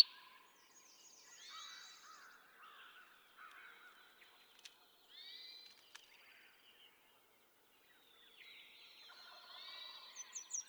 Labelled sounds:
Kirtland's Warbler (Setophaga kirtlandii)
- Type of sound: song